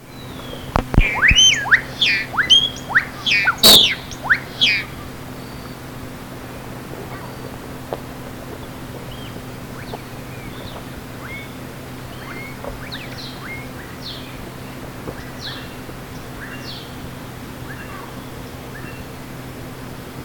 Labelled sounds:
Melodious Blackbird (Dives dives)
- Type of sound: song
- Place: Yucatan, Uxmal Ruins, Mexico
- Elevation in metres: 40
- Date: 1990-10-15
- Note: Poor recording equipment for song this loud